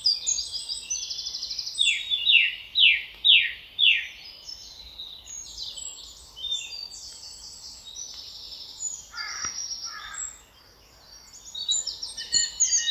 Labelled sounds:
Song Thrush (Turdus philomelos)
- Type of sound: song